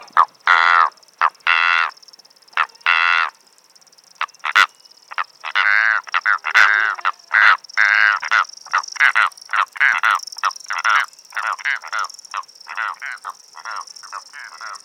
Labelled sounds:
Blue Korhaan (Eupodotis caerulescens)
- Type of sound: call
- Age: adult
- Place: Emthanjeni Local Municipality, Bo-Karoo, Northern Cape, South Africa
- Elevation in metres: 1300
- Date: 2020-10-16 16:30
- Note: Calls from birds at close range. In the Karoo